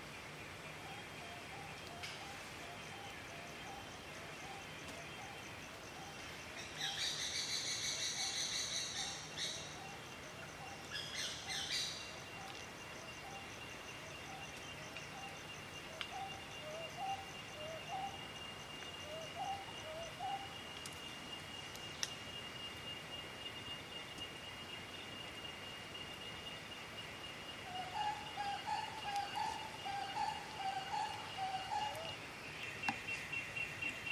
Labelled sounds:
Marbled Wood Quail (Odontophorus gujanensis)
- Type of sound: song